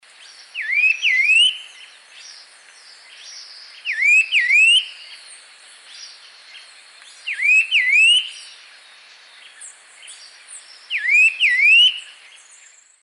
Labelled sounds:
Rufous-browed Peppershrike (Cyclarhis gujanensis)
- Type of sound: call
- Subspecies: ochrocephala
- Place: Ubatuba, SP. Corcovado, Brazil
- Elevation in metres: 40
- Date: 1995-06-15 07:30